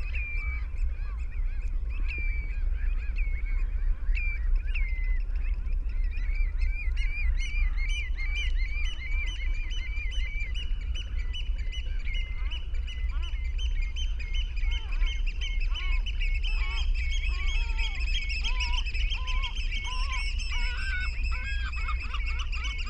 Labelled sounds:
Black-headed Gull (Chroicocephalus ridibundus)